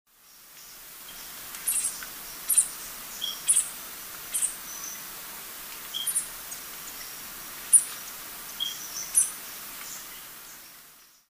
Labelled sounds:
Beryl-spangled Tanager (Tangara nigroviridis)
- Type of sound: begging call
- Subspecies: cyanescens
- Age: juvenile
- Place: Esmeraldas: San Vicente Alto, Cordillera de Lachas, Cotacachi-Cayapas Ecological Reserve, Ecuador
- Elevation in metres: 1750